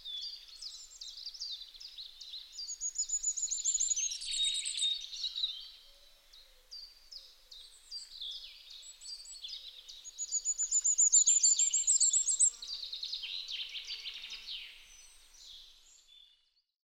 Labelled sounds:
Common Firecrest (Regulus ignicapilla)
- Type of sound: song